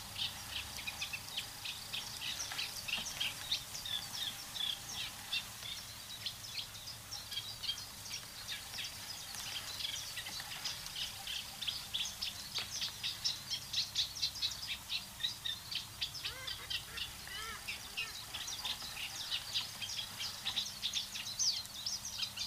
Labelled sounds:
African Reed Warbler (Acrocephalus baeticatus)
- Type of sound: song